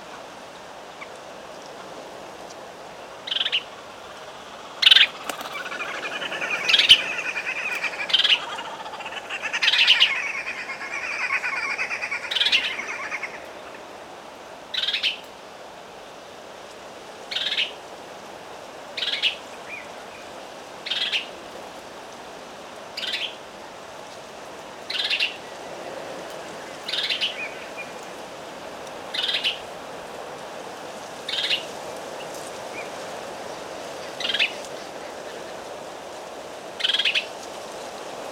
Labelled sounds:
Southern Grey-headed Sparrow (Passer diffusus)
- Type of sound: call